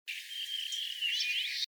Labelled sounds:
Redwing (Turdus iliacus)
- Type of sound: song
- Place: Gedser, Danmarksgade, Denmark
- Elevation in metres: 8
- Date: 2017-04-30 07:13
- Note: Audition trim function used to cut away low frequency noise (mic)